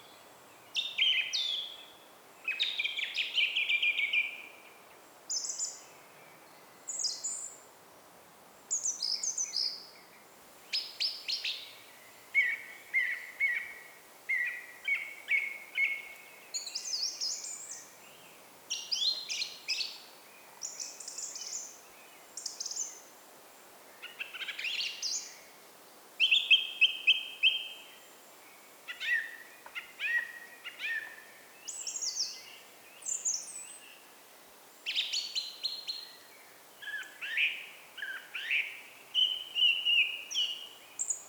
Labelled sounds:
Song Thrush (Turdus philomelos)
- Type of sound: song